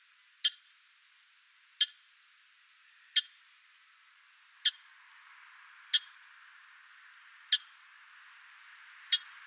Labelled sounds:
Puerto Rican Oriole (Icterus portoricensis)
- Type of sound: call
- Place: Bosque Estatal Maricao, Puerto Rico
- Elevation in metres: 800
- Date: 2016-03-13 11:30